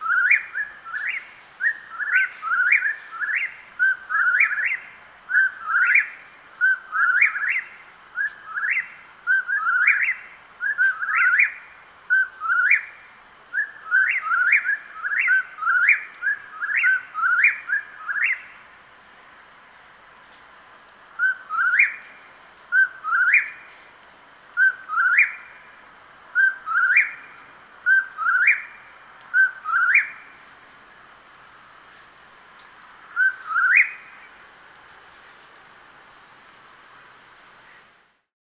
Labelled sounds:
Eastern Whip-poor-will (Antrostomus vociferus)